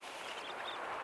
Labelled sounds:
Sanderling (Calidris alba)
- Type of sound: call
- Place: Nordfriesland (near List), Schleswig-Holstein, Germany
- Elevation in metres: 0
- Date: 2021-10-09 18:00